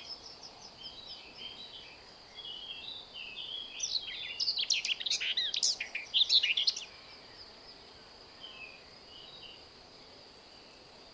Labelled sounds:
Common Whitethroat (Curruca communis)